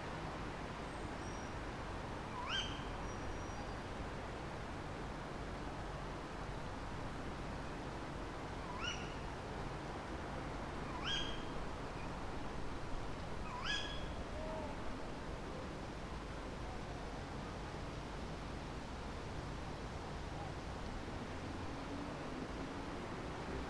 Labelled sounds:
Tawny Owl (Strix aluco)
- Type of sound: call